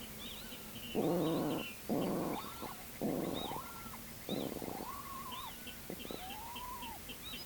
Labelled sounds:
Water Rail (Rallus aquaticus)
- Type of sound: call
- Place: Pierrefitte (Talizat), Cantal, Auvergne-Rhône-Alpes, France
- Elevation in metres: 950
- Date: 2021-05-26 01:30
- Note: low and dull calls